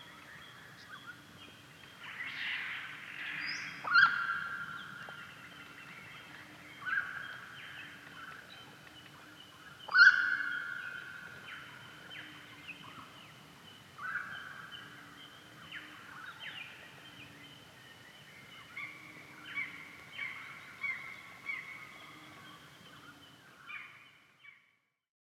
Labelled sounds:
Noisy Friarbird (Philemon corniculatus)